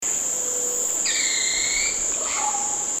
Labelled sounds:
Johannes's Tody-Tyrant (Hemitriccus iohannis)
- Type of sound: song
- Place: Amazonia Lodge, Peru
- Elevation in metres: 500
- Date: 2009-11-25 11:00